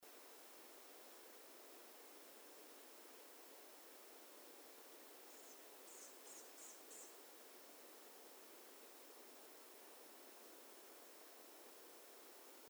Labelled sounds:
Sulawesi Myzomela (Myzomela chloroptera)
- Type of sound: call
- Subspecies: batjanensis
- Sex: male
- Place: Bacan, nr Mount Sibela Peak, North Maluku, Indonesia
- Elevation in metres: 1600
- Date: 2014-09-13 15:43
- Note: Feeding at flowers on a smallish tree in a clearing. This taxon seems to be quite rare since I only encountered two during my visit to the peak of Mt Sibela. Based on plumage I would say that this taxon is sufficiently distinct from other taxa presently lumped in this species to warrant splitting. In which case it would become a Bacan endemic